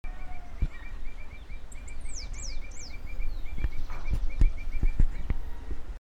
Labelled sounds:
Cabanis's Ground Sparrow (Melozone cabanisi)
- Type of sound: song
- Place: Ujarras, Cartago, Costa Rica
- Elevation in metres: 1100
- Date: 2010-02-13